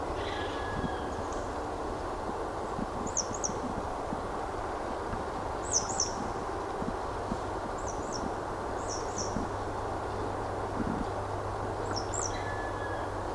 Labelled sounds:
Black Woodpecker (Dryocopus martius)
- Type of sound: flight call
- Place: Ussac, Corrèze, Nouvelle-Aquitaine, France
- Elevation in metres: 170
- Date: 2021-01-08 14:30
- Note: During an afternoon, there is a Poecile palustris but there is an other flight call. Heard at the beginning and at the end of the files. Milvus milvus?